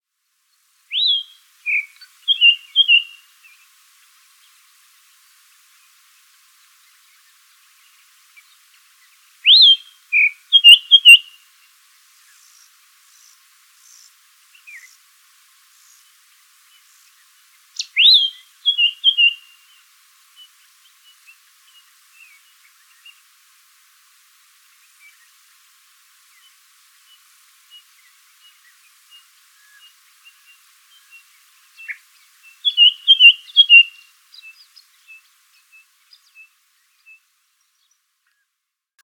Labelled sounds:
White-throated Robin-Chat (Cossypha humeralis)
- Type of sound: song
- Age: adult
- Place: City of Matlosana (near Klerksdorp), Southern DC, North West, South Africa
- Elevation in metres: 1400
- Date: 2021-04-01 07:30